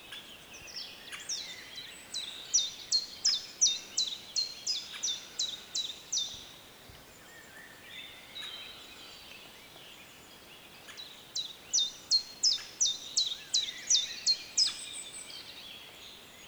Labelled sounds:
Common Chiffchaff (Phylloscopus collybita)
- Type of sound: song